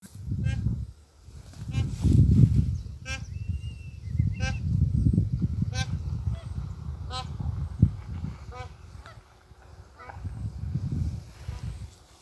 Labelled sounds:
Magpie Goose (Anseranas semipalmata)
- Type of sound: flight call
- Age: adult
- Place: Fogg Dam, Litchfield Municipality, Northern Territory, Australia
- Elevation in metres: 10
- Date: 2023-11-18 08:35
- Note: flight call of single bird passing overhead